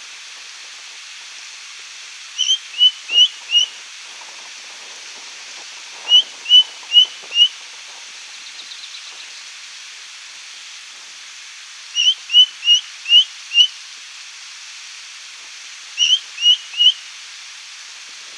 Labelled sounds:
Ring Ouzel (Turdus torquatus)
- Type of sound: song